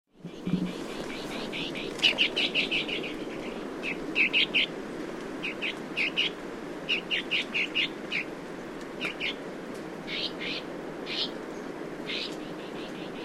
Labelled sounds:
Russet-crowned Warbler (Myiothlypis coronata)
- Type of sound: call
- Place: Bosque Paja Blanca, Chotas, Cajamarca, Peru
- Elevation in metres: 2970
- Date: 2008-08-06 8:10